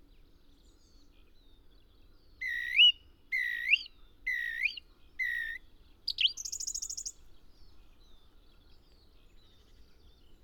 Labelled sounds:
Song Thrush (Turdus philomelos)
- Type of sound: song